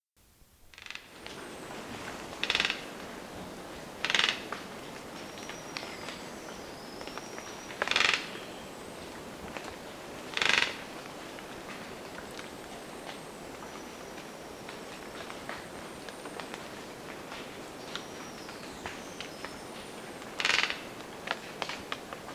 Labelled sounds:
Black-billed Mountain Toucan (Andigena nigrirostris)
- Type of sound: mechanical
- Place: Huila, San Agustín, Reserva Los Yalcones, Cerro de la virgen., Colombia
- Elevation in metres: 2500
- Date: 2005-08-11